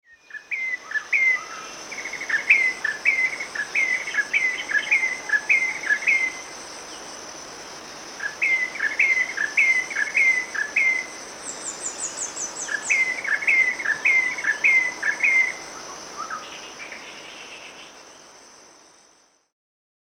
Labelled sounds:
Rufous-tailed Tailorbird (Orthotomus sericeus)
- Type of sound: song
- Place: Danum Valley, Sabah, Borneo, Malaysia
- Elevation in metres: 240